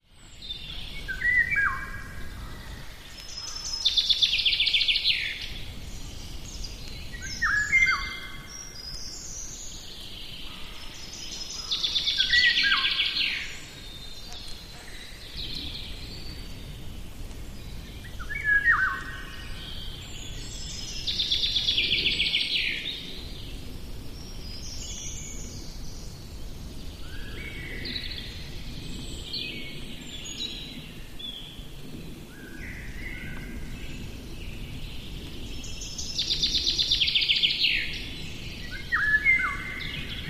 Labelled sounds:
Eurasian Golden Oriole (Oriolus oriolus)
- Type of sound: song
- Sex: male
- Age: adult
- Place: Arrondissement de Poitiers (near Quinçay), Vienne, Nouvelle-Aquitaine, France
- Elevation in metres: 140
- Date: 2021-05-07 10:00